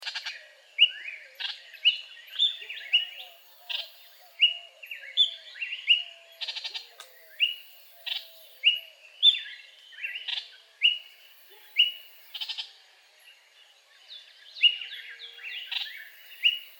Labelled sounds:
Streak-backed Oriole (Icterus pustulatus)
- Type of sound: dawn song
- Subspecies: microstictus
- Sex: male
- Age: adult
- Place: Parque La Colorada, Álamos, Sonora, Mexico
- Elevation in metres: 400
- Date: 2019-07-26 05:09